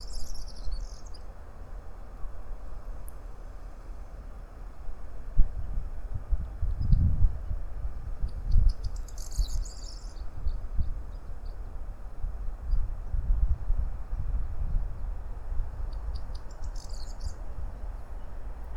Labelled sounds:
Corn Bunting (Emberiza calandra)
- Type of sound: song
- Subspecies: calandra
- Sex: male
- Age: adult
- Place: Los Rodeos (La Laguna), Tenerife, Canary Islands, Spain
- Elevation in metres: 650
- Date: 2021-12-23 18:00
- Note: There were two birds in the same area, one of them singing. There is some background sound of the wind